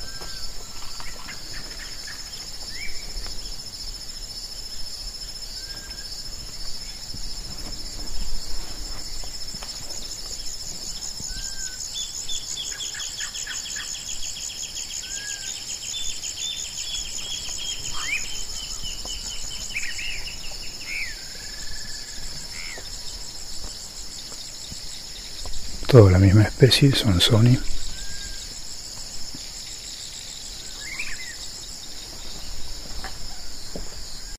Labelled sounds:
Swainson's Flycatcher (Myiarchus swainsoni)
- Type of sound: dawn song